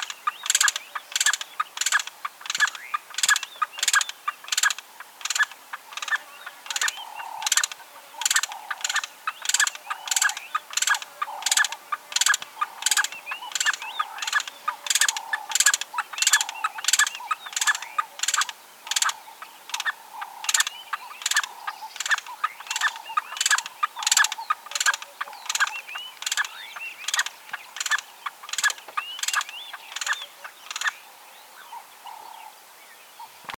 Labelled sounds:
Usambiro Barbet (Trachyphonus usambiro)
- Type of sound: song